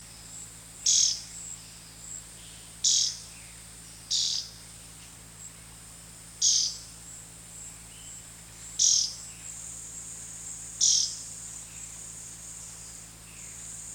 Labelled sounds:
Plain-throated Antwren (Isleria hauxwelli)
- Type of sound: call
- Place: La Selva lodge, Napo, Ecuador
- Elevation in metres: 200
- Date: 1992-12-25
- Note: ID certainty 100%. (Archiv. tape 35 side B track 4 seq. A)